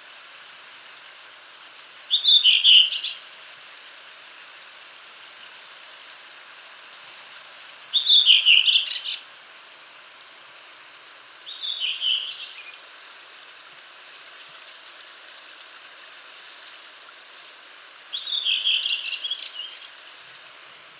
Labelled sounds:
Redwing (Turdus iliacus)
- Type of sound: song